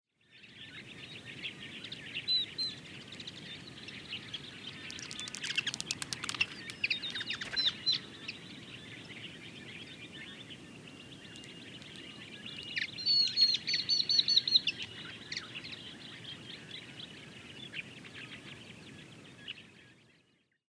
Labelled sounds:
Crimson Chat (Epthianura tricolor)
- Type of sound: call, song
- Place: Paroo Darling National Park, New South Wales, Australia
- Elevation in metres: 120
- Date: 2020-08-31 08:30